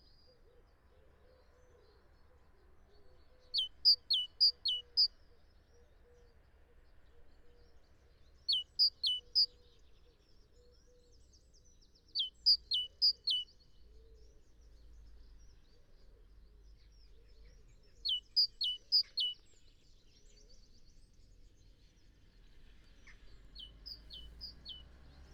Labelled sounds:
Great Tit (Parus major)
- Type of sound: song